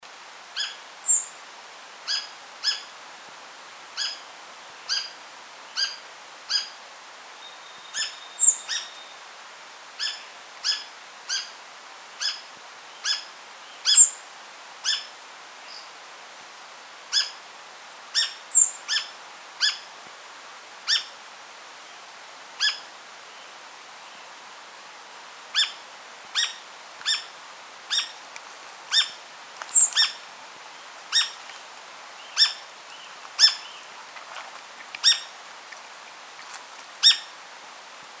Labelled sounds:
White-eared Myza (Myza sarasinorum)
- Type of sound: call
- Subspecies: pholidota
- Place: Wolo, Kolaka Regency, South East Sulawesi, Indonesia
- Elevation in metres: 2340
- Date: 2018-09-19 13:09